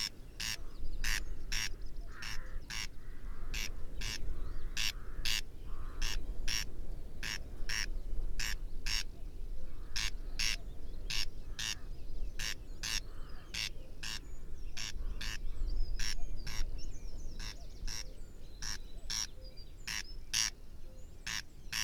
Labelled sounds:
Corn Crake (Crex crex)
- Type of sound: song